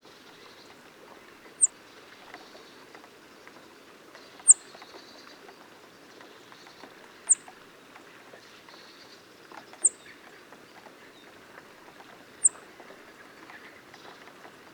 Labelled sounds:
Rock Bunting (Emberiza cia)
- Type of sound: call
- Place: PN de Monfrague, Extremadura, Spain
- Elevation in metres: 280
- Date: 2013-04-03 18:03
- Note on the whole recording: Soft rain